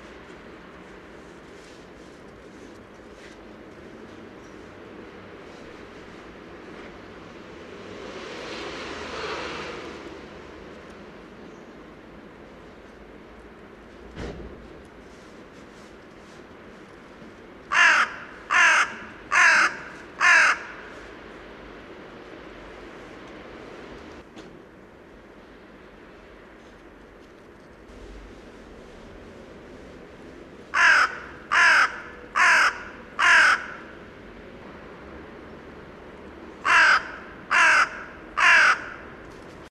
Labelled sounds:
Carrion Crow (Corvus corone)
- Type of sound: call